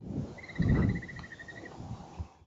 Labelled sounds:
Biddulph's Ground Jay (Podoces biddulphi)
- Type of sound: call
- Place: Just outside Jinlucun, Bayinguoleng Mengguzizhizhou, Xinjiang Weiwuerzizhiqu, China
- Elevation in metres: 850
- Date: 2011-05-10 08:30